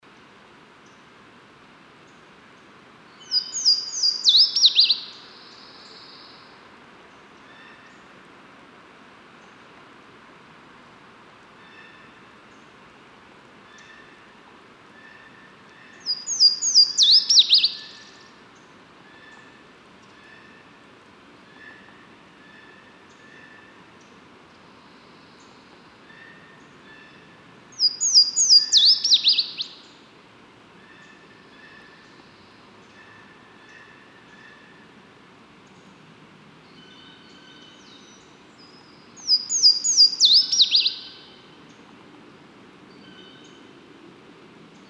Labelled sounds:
Louisiana Waterthrush (Parkesia motacilla)
- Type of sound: song
- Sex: male
- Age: adult
- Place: Cow Path Lane, Hollis, Hillsborough County, New Hampshire, United States
- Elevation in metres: 90
- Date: 2021-04-17 08:30